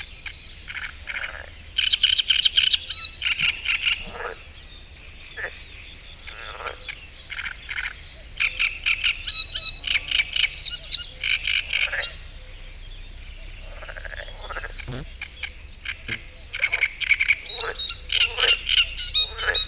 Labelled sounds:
Marsh Frog (Pelophylax ridibundus)
- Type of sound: advertisement call